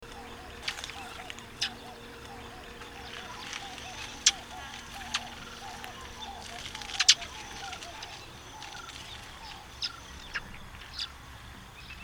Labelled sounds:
Northern Masked Weaver (Ploceus taeniopterus)
- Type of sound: call
- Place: Gambela, trail from the Metu road to the Baro River, Ethiopia
- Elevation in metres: 460
- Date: 2014-12-14 17:20
- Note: calls from a small flock of non-breeding plumaged birds moving through dense grass not far off the river